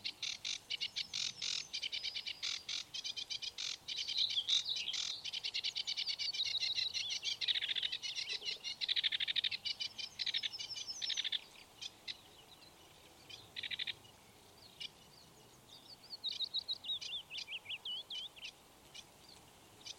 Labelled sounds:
Common Whitethroat (Curruca communis)
- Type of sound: song